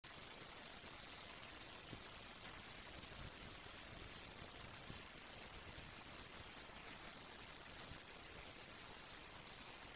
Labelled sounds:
Racket-tailed Coquette (Discosura longicaudus)
- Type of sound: call
- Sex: female
- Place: Lagoa dos Gatos, Pernambuco, Brazil
- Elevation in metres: 550
- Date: 2017-04-16 08:52
- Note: A female visiting a feeder